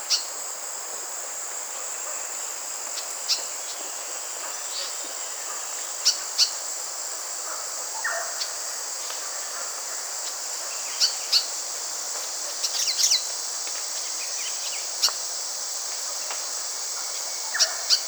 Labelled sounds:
White-naped Monarch (Carterornis pileatus)